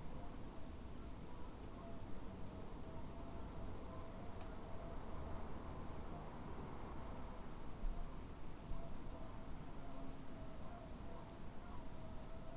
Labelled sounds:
Whooper Swan (Cygnus cygnus)